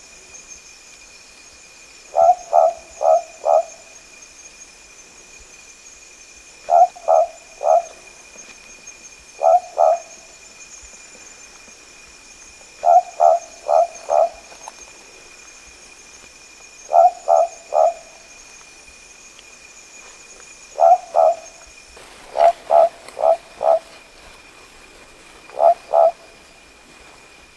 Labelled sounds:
Australian Boobook (Ninox boobook)